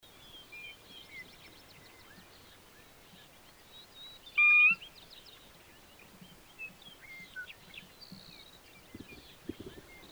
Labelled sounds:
Sora (Porzana carolina)
- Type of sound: call
- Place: Grasslands National Park of Canada (near Val Marie), Division No. 4, Saskatchewan, Canada
- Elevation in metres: 800
- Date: 2014-06-06 21:11
- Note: single call in several minute period